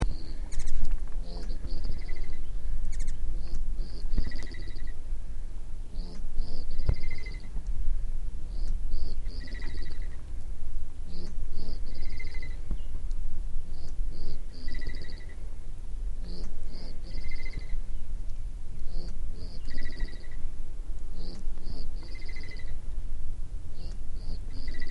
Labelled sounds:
Black-chinned Hummingbird (Archilochus alexandri)
- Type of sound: song
- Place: No Thoroughfare Canyon, Colorado National Monument, Colorado, United States
- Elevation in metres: 1530
- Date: 2012-06-15 07:39
- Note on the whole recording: prolonged display flight with mechanical (?) twittering sounds made at the base of the 'U'-shaped flight over a second, perched bird (presumably female). also a few audible vocal (syringeal) sounds